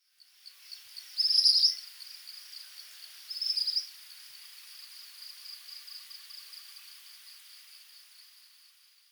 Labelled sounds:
Ashy Minivet (Pericrocotus divaricatus)
- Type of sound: flight call
- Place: Houay Nhang, Dongmakkhai, Vientiane Prefecture, Laos
- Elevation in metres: 190
- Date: 2021-04-18 07:00